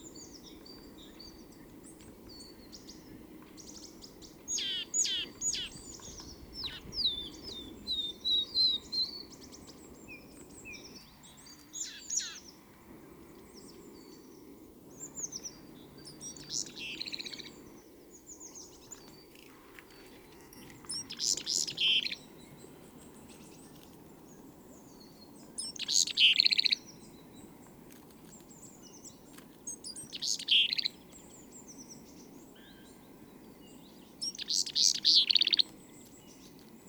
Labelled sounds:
Willow Tit (Poecile montanus)
- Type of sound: song